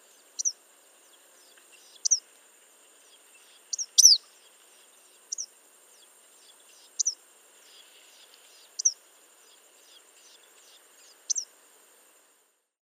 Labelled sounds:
Eastern Kingbird (Tyrannus tyrannus)
- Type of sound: call